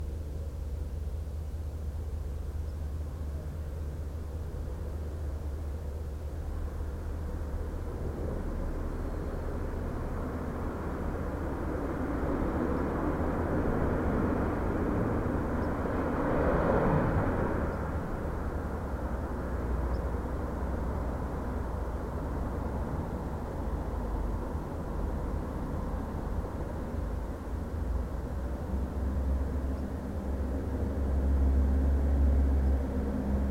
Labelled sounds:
Ortolan Bunting (Emberiza hortulana)
- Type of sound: nocturnal flight call
- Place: Ferrol (cerca de Narón), A Coruña, Galicia, Spain
- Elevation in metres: 10
- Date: 2021-09-04 05:00